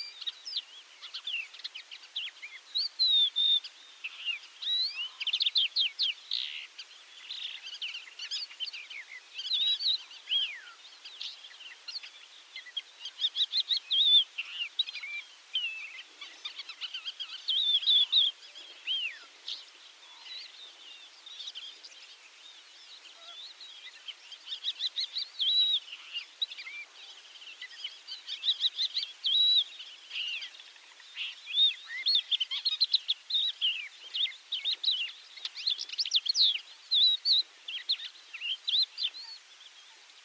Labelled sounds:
Crested Lark (Galerida cristata)